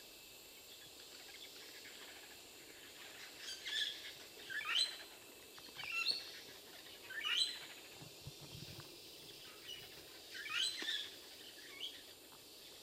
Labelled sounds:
Brown-hooded Parrot (Pyrilia haematotis)
- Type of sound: call